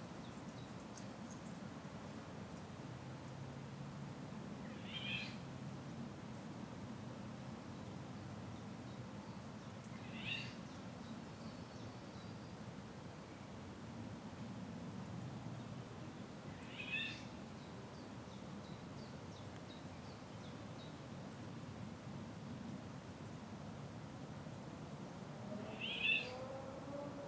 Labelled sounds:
Eurasian Golden Oriole (Oriolus oriolus)
- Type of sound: call